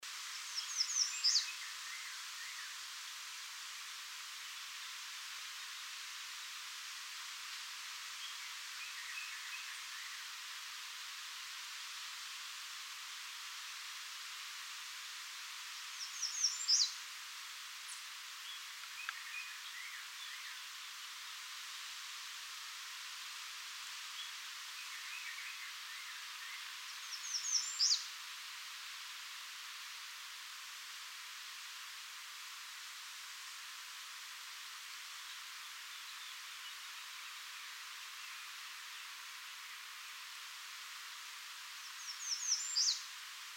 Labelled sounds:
American Redstart (Setophaga ruticilla)
- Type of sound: song
- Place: Cranberry Lake Park, Oakland County, Michigan, United States
- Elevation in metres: 300
- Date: 2016-06-08 10:00